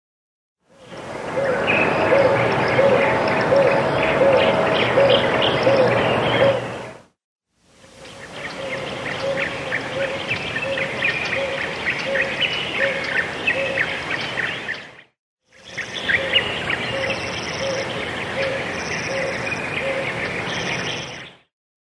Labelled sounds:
Narina Trogon (Apaloderma narina)
- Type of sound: song
- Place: Gakawa, Kieni East, Nyeri County, Kenya
- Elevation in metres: 2000
- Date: 1990-11-20 08:00